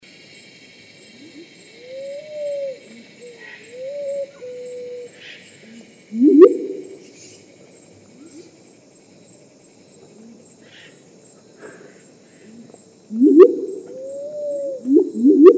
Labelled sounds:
Pied Cuckoo-Dove (Reinwardtoena browni)
- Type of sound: song
- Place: Mt. Garbuna, West New Britain Province, Papua New Guinea
- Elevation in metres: 280
- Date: 2007-07-06 17:20
- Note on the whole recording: Live dangerously while you can. I do not know with certainty what this pigeon is ... and can stand corrected. Reading the description of the song in Gibbs/Barnes/Cox's Pigeons and Doves, PCD might just fit. Happy to hear expert opinions obviously and perhaps I am overlooking the obvious